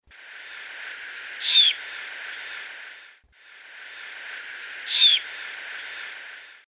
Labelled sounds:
Great Horned Owl (Bubo virginianus)
- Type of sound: call
- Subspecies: nigrescens
- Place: Napo: Papallacta Pass, Ecuador
- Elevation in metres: 4000